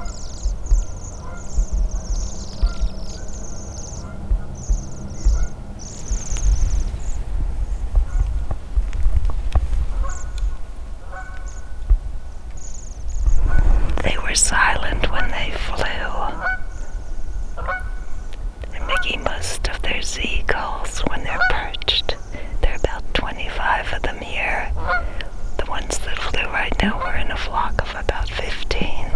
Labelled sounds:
Bohemian Waxwing (Bombycilla garrulus)
- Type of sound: song